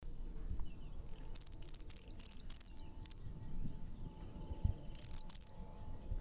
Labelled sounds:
Common Kingfisher (Alcedo atthis)
- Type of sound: alarm call
- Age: juvenile
- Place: Meijendel, Haagse Waterleidingduinen, Netherlands
- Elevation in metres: 10
- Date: 2015-08-14 09:00